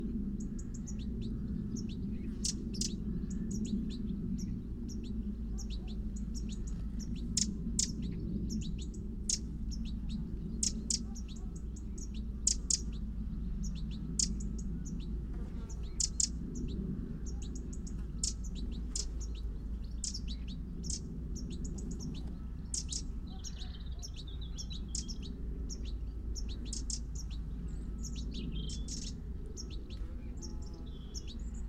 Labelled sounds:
Eurasian Wren (Troglodytes troglodytes)
- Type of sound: alarm call
- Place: Ballymoney, Wexford, County Wexford, Ireland
- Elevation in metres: 40
- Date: 2022-08-25 09:00